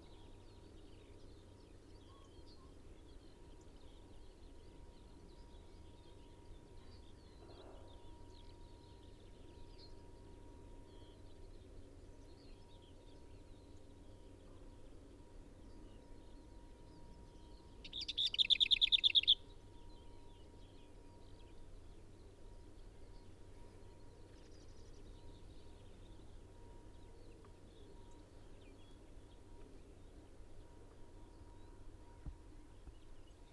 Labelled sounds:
Lesser Whitethroat (Curruca curruca)
- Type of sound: song